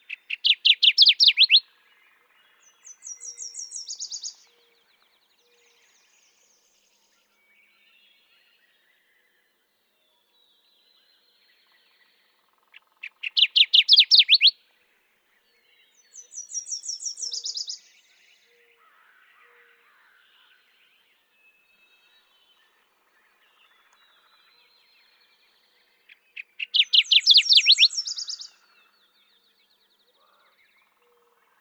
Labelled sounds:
Kirtland's Warbler (Setophaga kirtlandii)
- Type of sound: song